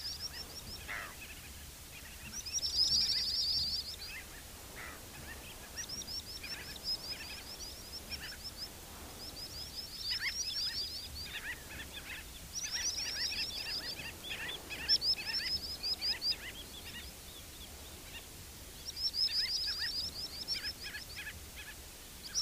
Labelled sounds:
Common Sandpiper (Actitis hypoleucos)
- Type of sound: call